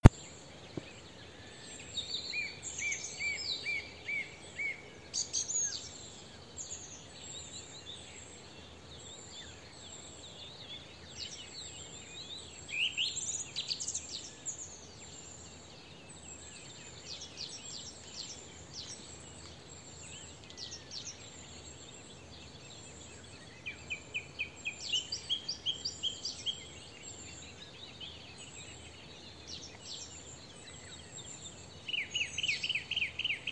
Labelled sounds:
Song Thrush (Turdus philomelos)
- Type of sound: song
- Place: Cuenca Alta del Manzanares (near Soto del Real), Madrid, Comunidad de Madrid, Spain
- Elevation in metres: 900
- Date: 2020-05-18 8:58